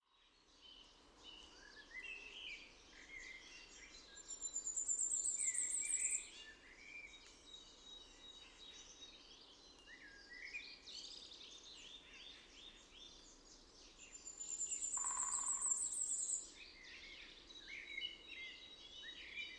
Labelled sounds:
Common Firecrest (Regulus ignicapilla)
- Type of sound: song
- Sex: male
- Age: adult
- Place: Gengenbach, Ortenaukreis, Baden-Württemberg, Germany
- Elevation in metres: 180
- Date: 2023-04-15 07:38